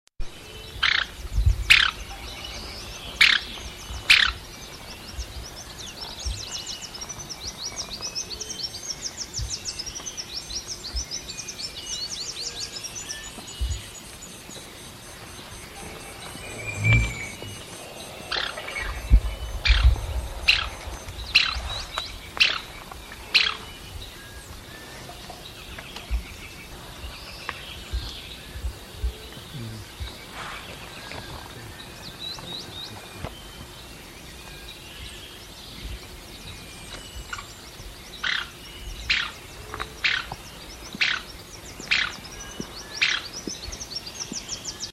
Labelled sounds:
Lulu's Tody-Flycatcher (Poecilotriccus luluae)
- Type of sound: call
- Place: ACP Abra Patricia-Alto Nieva, San Martín, Peru